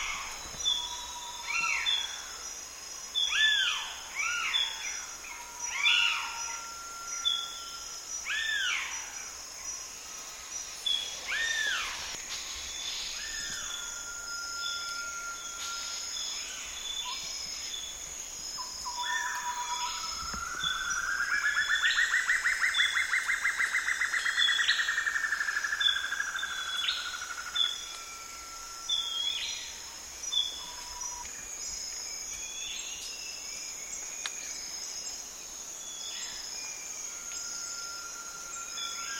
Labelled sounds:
Banded Broadbill (Eurylaimus javanicus)
- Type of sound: call